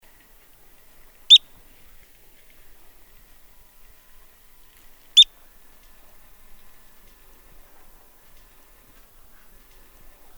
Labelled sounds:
D'Orbigny's Chat-Tyrant (Ochthoeca oenanthoides)
- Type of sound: call
- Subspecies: polionota
- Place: Polylepis grove near Pachama, XV Region, Chile
- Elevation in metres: 3400
- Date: 2011-11-21 11:30